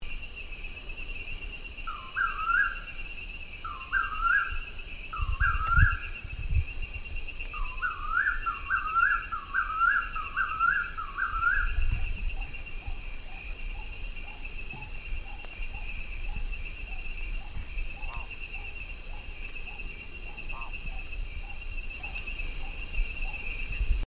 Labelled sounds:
Silky-tailed Nightjar (Antrostomus sericocaudatus)
- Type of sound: call, song
- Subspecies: sericocaudatus
- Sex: female, male
- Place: Parque Provincial Cruce Caballero, Argentina
- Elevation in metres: 650
- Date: 2008-08-11 18:30
- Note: The recording was not filtered or modified. Vocalizations of Silky-tailed Nightjar (Antrostomus sericocaudatus sericocaudatus) at 18:20 h on 11 August 2008, several days before laying at nest 7, Parque Provincial Cruce Caballero, Misiones, Argentina. (A) Presumed male singing regular song. (B) Female arrives on a branch 10 m away and male suddenly shortens the interval between notes, then flies to the female. (C) Female emits soft barks. (D) Male croaks during copulation attempt